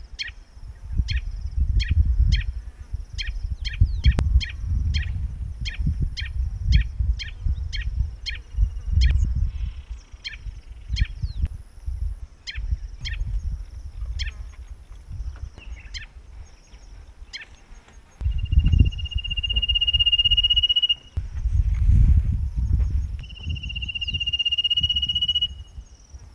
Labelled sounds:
Trilling Cisticola (Cisticola woosnami)
- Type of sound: call, song
- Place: north of Lk Mburo NP, Uganda
- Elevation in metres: 1300
- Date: 2020-02-29 16:30